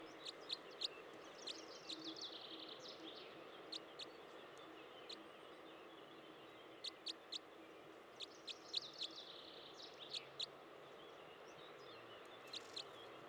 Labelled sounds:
Red Crossbill (Loxia curvirostra)
- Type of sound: call, flight call
- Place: Le Reposoir, Haute-Savoie, Auvergne-Rhône-Alpes, France
- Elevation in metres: 1800
- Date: 2020-06-12 08:30